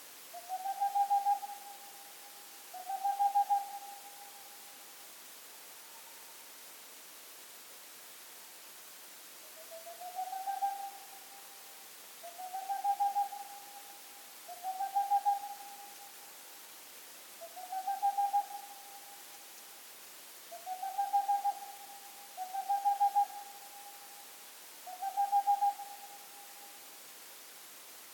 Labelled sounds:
Boreal Owl (Aegolius funereus)
- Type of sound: song